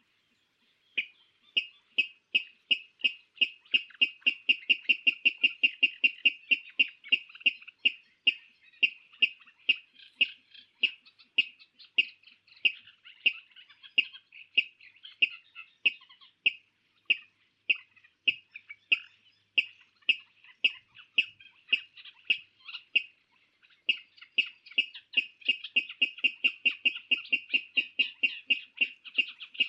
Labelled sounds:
Water Rail (Rallus aquaticus)
- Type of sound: call